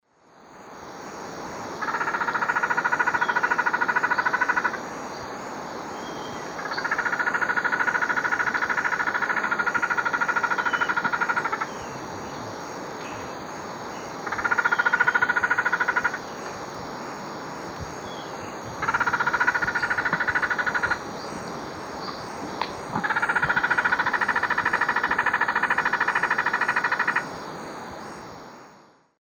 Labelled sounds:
Dusky Spinetail (Synallaxis moesta)
- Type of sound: song
- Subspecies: brunneicaudalis
- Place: Napo: Narupa, Ecuador
- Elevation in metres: 1200
- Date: 2001-03-12